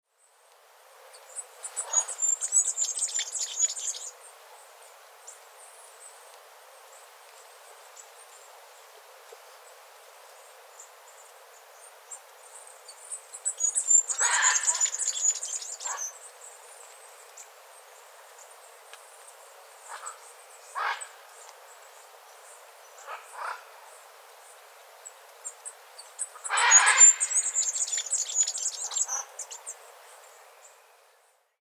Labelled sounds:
Masked Flowerpiercer (Diglossa cyanea)
- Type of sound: song
- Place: BioAndina Reserve, Guasca, Cundinamarca, Colombia
- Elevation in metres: 2900
- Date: 2016-01-10 08:00